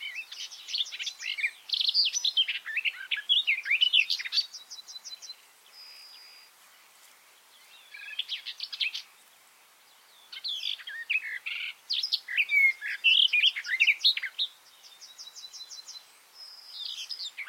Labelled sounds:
Garden Warbler (Sylvia borin)
- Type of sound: song